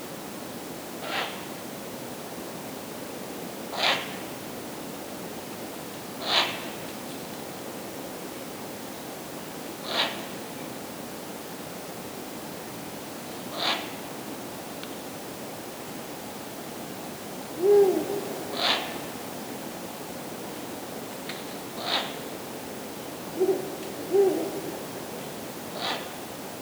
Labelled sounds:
Ural Owl (Strix uralensis)